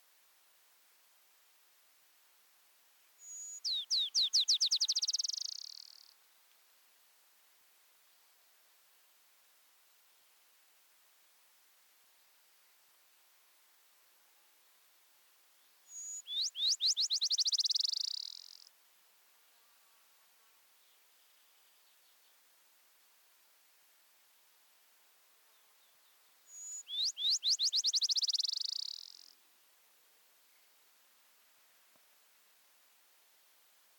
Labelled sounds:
Black-chinned Sparrow (Spizella atrogularis)
- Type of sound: song